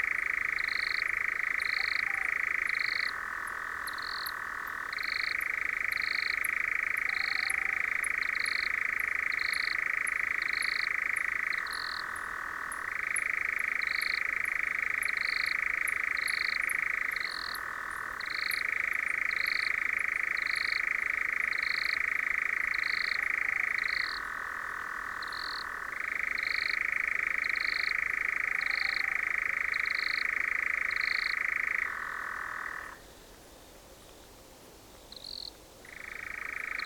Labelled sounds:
European Nightjar (Caprimulgus europaeus)
- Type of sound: song